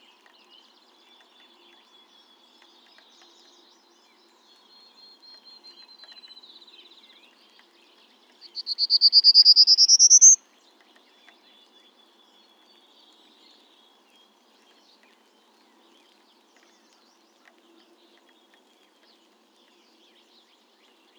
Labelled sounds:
Prairie Warbler (Setophaga discolor)
- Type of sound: song